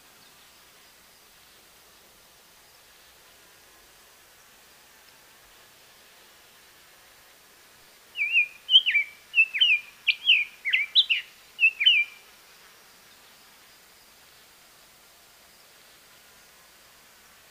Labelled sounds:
Summer Tanager (Piranga rubra)
- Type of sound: song